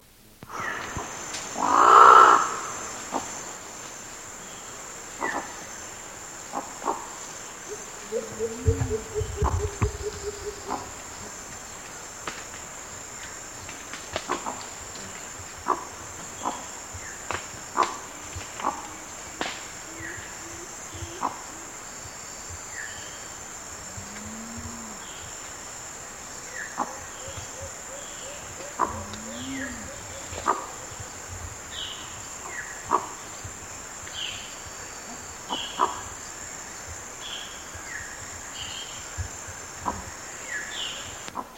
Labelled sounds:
Elegant Imperial Pigeon (Ducula concinna)
- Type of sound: song
- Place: Kai Besar, Indonesia
- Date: 1998-03-24
- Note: Previously published on AVoCet as AV5074. Certainty: 100%. ID determined by: not specifically indicated; recordist normally sees birds recorded and indicates if any question. GPS: Estimate from Google Earth